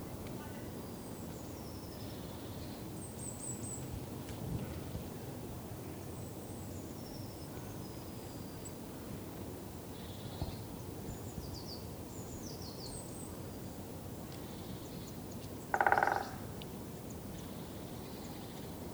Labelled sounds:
Great Spotted Woodpecker (Dendrocopos major)
- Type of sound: drumming